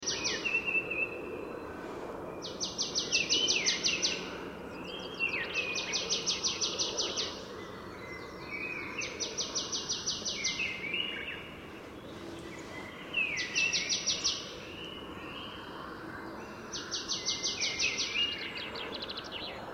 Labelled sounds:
Mistle Thrush (Turdus viscivorus)
- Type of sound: song
- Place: Pizay, Ain, Auvergne-Rhône-Alpes, France
- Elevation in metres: 280
- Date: 2018-04-08 08:30